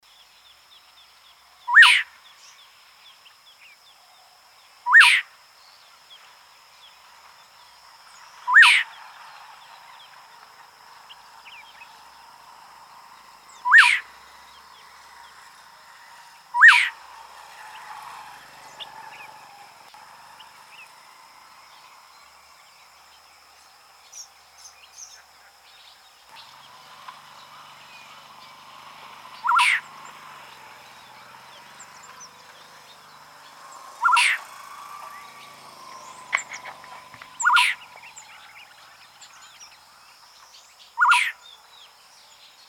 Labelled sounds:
Black-headed Gonolek (Laniarius erythrogaster)
- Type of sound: call
- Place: Hippo Point, Kisumu, Kisumu County, Kenya
- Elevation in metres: 1100
- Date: 2018-11-25 08:25